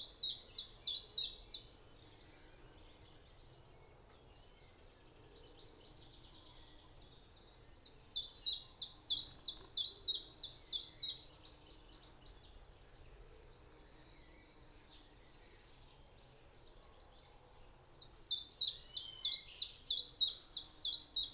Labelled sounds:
Common Chiffchaff (Phylloscopus collybita)
- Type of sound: song